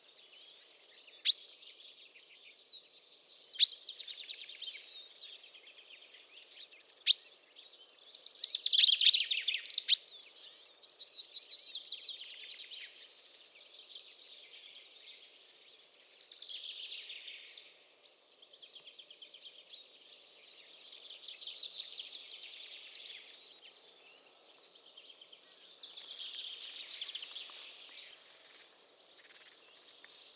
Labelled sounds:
Common Chaffinch (Fringilla coelebs)
- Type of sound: "ping", call, nuptial call
- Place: Saint-Léger-en-Yvelines, Yvelines, Île-de-France, France
- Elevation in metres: 130
- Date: 2021-03-07 08:00